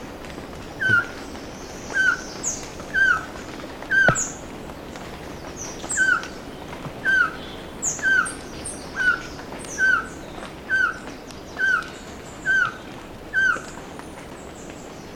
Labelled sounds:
Masked Trogon (Trogon personatus)